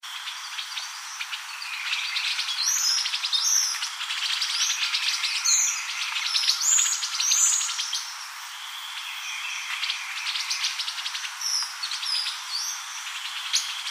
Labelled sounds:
Olive-green Tanager (Orthogonys chloricterus)
- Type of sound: call
- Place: Reserva Ecológica de Guapi Açu (REGUA), RJ, Brazil
- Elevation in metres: 500
- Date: 2015-10-28 07:15
- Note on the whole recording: Group of ca. 6 birds